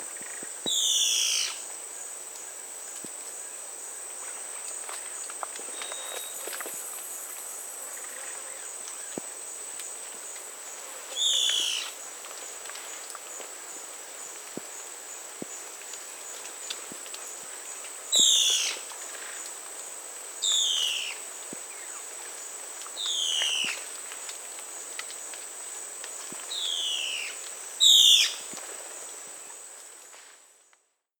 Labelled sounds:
Black-spotted Bare-eye (Phlegopsis nigromaculata)
- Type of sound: call
- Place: Pico da Caboclo, Brazil
- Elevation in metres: 80
- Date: 2020-10-06 10:30